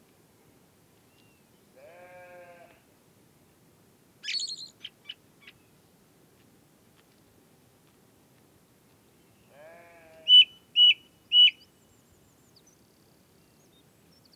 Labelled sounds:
Ring Ouzel (Turdus torquatus)
- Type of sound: song